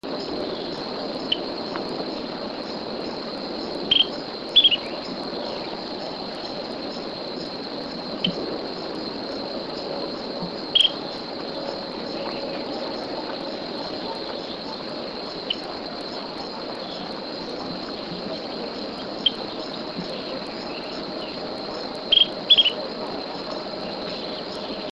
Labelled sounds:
Hangnest Tody-Tyrant (Hemitriccus nidipendulus)
- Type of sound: call, song
- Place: Bairro do Jaceguava, São Paulo, SP, Brazil
- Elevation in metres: 755
- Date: 2008-10-27 08:15
- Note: Forrageando em arbustos